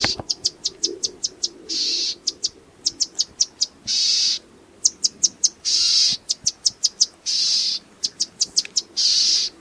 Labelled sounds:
Black-tailed Gnatcatcher (Polioptila melanura)
- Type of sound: call
- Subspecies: lucida
- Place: Overton WMA, Clark County, Nevada, United States
- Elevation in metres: 374
- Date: 2011-03-06 16:35
- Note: Scolding?